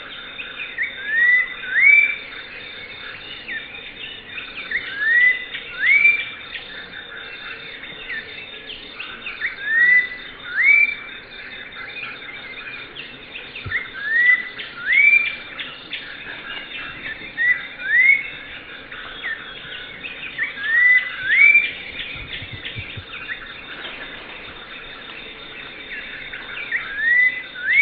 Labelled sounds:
Tanzanian Illadopsis (Illadopsis distans)